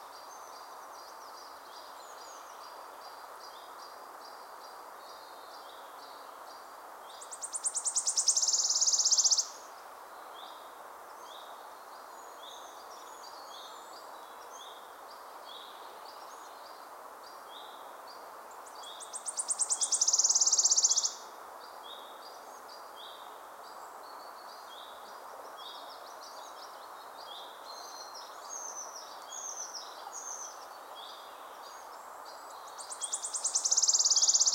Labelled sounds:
Wood Warbler (Phylloscopus sibilatrix)
- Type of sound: song